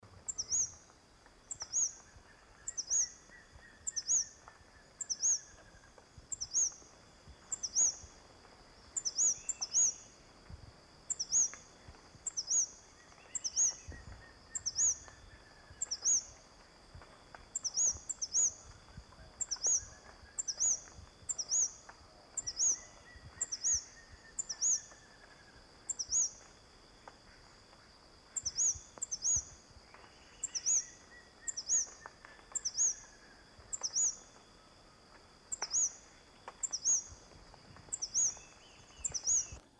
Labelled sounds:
Chestnut-vented Conebill (Conirostrum speciosum)
- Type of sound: territorial song? early morning
- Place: Km 2 (Bosque Encantado), RN Bosque Mbaracayú, Paraguay
- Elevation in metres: 200
- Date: 1996-05-14 6:20
- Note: canto repetido constantemente durante más de 10 min. Macho, a unos 18 m altura con movimiento corporal de izquierda a derecha (sin mover patas de una misma posición). Bosque alto